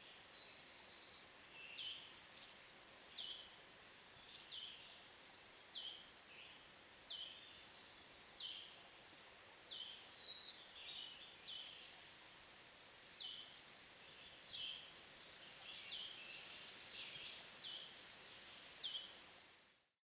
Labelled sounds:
Golden-cheeked Warbler (Setophaga chrysoparia)
- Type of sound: song